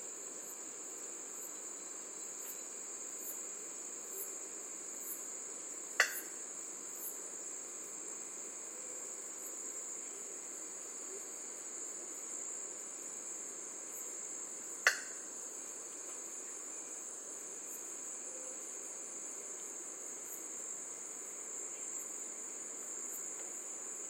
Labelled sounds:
Obi Paradise-crow (Lycocorax obiensis)
- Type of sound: call